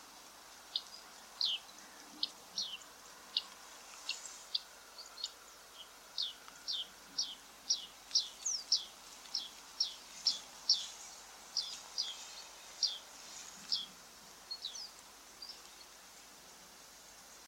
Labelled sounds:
Bearded Reedling (Panurus biarmicus)
- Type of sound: call
- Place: Wagbachniederung, Germany
- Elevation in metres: 100
- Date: 2023-12-03 10:04